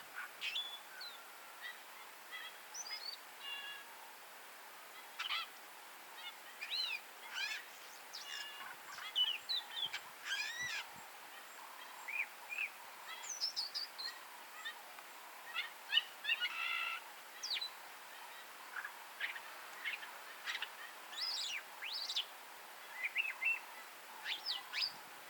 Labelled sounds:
Mocking Cliff Chat (Thamnolaea cinnamomeiventris)